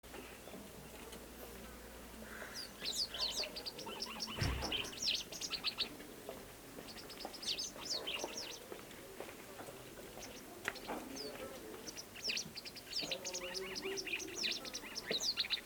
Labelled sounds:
White Wagtail (Motacilla alba)
- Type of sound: call, song
- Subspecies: personata
- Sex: male
- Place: Ұшқын, Saryagash District, South Kazakhstan, Kazakhstan
- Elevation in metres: 360
- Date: 2014-05-05 13:30